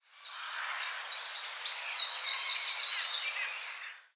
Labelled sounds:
Iberian Chiffchaff (Phylloscopus ibericus)
- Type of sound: song
- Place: Amsterdam, Amsterdam, Noord-Holland, Netherlands
- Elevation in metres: 0
- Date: 2013-06-04 17:30
- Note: Short recording with smartphone (HTC One V). Modified (noise removal, high-pass filtering)